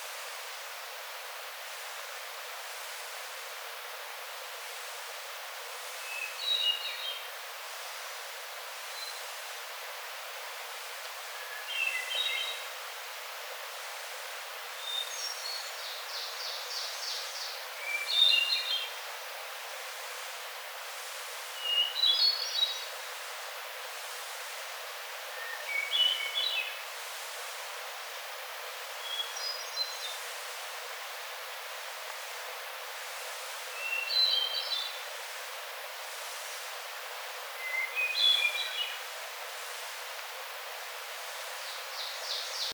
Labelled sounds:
Hermit Thrush (Catharus guttatus)
- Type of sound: song